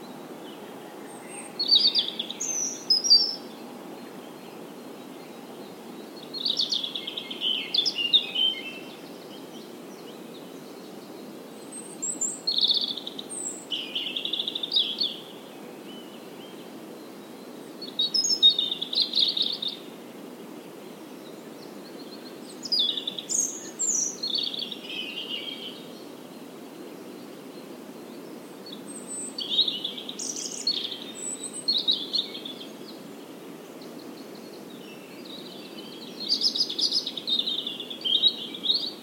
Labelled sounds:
European Robin (Erithacus rubecula)
- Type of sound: song